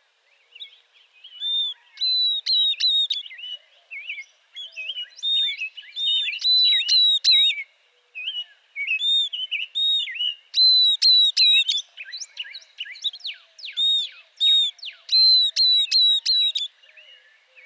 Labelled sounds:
Northern Beardless Tyrannulet (Camptostoma imberbe)
- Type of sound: dawn song